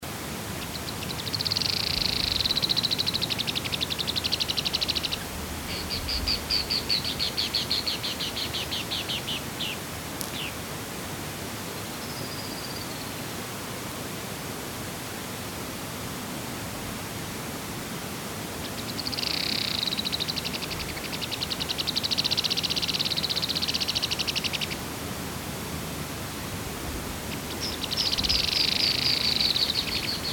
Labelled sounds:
Rusty-vented Canastero (Asthenes dorbignyi)
- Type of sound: call, song
- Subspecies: dorbignyi
- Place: Salta: El Churcal, Tin Tin, PN Cardones, Argentina
- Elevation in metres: 2855
- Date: 2019-11-17 19:55